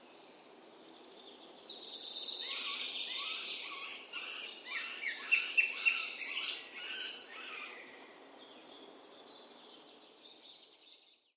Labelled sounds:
Middle Spotted Woodpecker (Dendrocoptes medius)
- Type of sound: song
- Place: Vouillé, Vienne, Nouvelle-Aquitaine, France
- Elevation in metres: 140
- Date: 2020-05-17 10:30